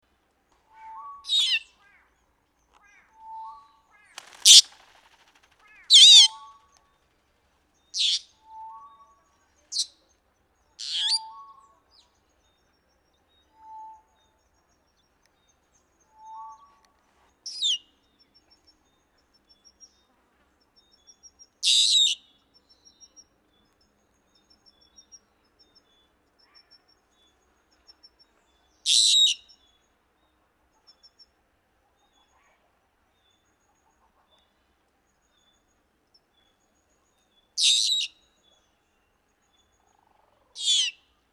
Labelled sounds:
Red-bellied Parrot (Poicephalus rufiventris)
- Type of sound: call
- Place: Awash National Park, Ethiopia
- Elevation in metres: 1000
- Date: 2014-12-24 06:30